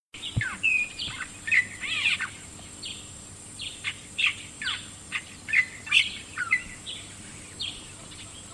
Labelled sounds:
Greater Blue-eared Starling (Lamprotornis chalybaeus)
- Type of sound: song
- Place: Kruger Park (near Kruger National Park), Mopani, Limpopo, South Africa
- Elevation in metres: 280
- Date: 2015-12-17 06:00
- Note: Bird seen singing from a small tree in a campsite early in the morning